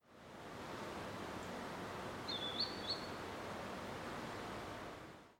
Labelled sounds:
Green Sandpiper (Tringa ochropus)
- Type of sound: nocturnal flight call
- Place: Montpellier, Hérault, Languedoc-Roussillon, France
- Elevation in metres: 50
- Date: 2020-08-12 23:30